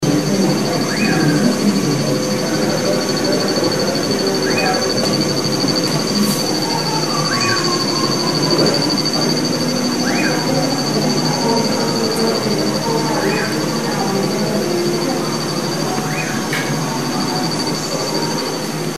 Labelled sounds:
Pauraque (Nyctidromus albicollis)
- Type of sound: song
- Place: Entre Rios, Florencia-Caquetá, Colombia
- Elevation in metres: 330
- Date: 2011-02-14 20:27
- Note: Park inside urban area close to humid forest